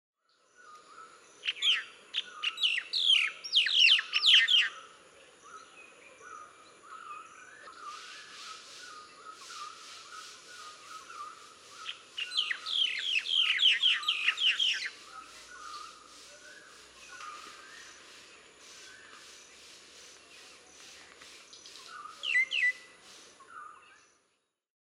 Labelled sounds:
Common Myna (Acridotheres tristis)
- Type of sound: song
- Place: Kitulgala village area, Sri Lanka
- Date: 2016-03-22 17:30